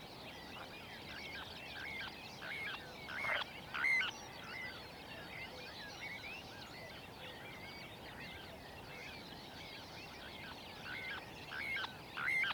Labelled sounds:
Little Ringed Plover (Charadrius dubius)